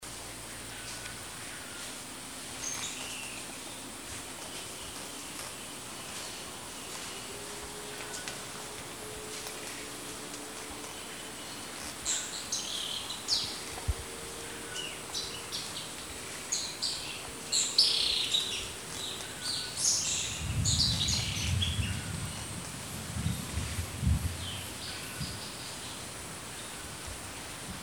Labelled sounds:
Golden-headed Manakin (Ceratopipra erythrocephala)
- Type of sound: display vocalizations
- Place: Yasuni NP at Parakeet Lick, Orellana, Ecuador
- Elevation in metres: 250
- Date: 2007-02-15 15:55
- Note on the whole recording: Natural display vocalizations from several males at lek on ridgetop in hilly terra-firme. On-mic bird about 15m up in midstory